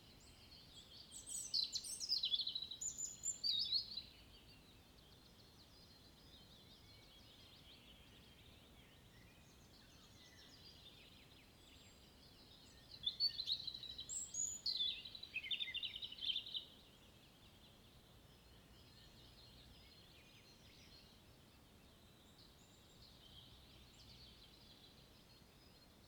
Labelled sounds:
European Robin (Erithacus rubecula)
- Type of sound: song